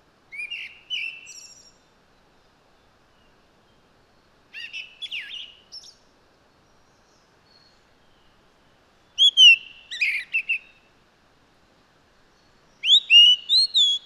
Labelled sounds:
Grey-winged Blackbird (Turdus boulboul)
- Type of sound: song